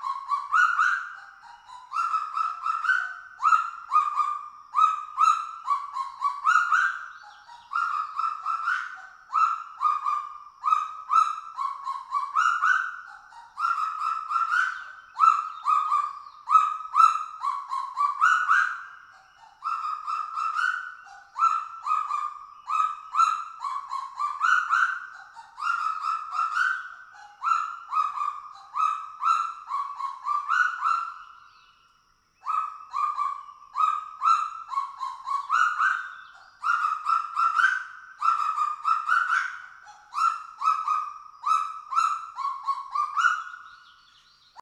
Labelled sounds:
Kagu (Rhynochetos jubatus)
- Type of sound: song